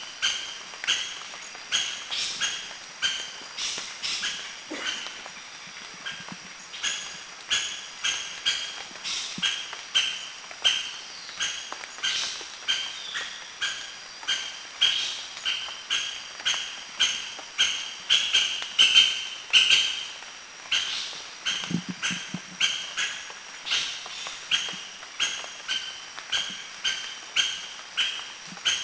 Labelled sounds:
Streak-breasted Woodpecker (Picus viridanus)
- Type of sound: call